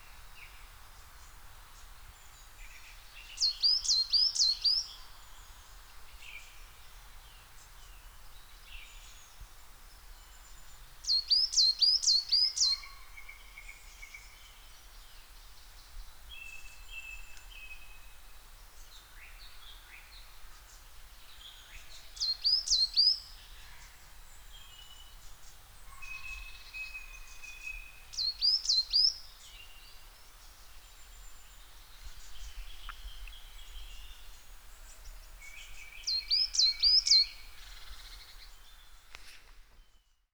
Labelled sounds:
Coal Tit (Periparus ater)
- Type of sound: song